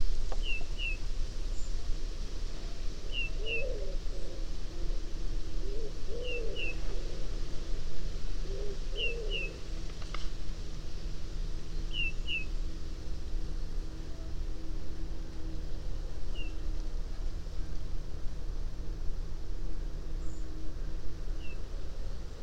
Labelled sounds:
Eurasian Bullfinch (Pyrrhula pyrrhula)
- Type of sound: call
- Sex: male
- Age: adult
- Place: Copper Lane, Meath, County Meath, Ireland
- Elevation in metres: 90
- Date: 2022-06-30 20:00
- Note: Adult male observed